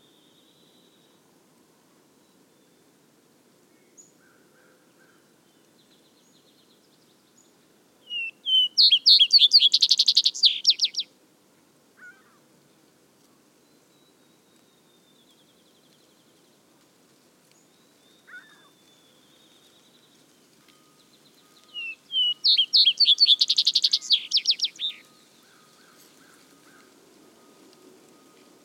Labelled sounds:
Vesper Sparrow (Pooecetes gramineus)
- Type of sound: song